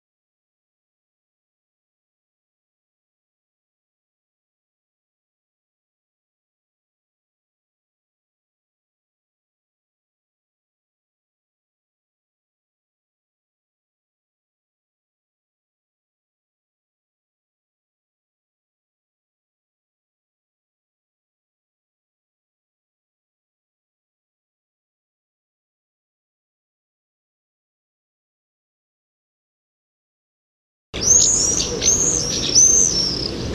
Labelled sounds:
Common Swift (Apus apus)
- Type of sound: flight call
- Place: Arrondissement d'Angers (near Écouflant), Maine-et-Loire, Pays de la Loire, France
- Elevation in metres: 20
- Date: 2022-07-15 08:30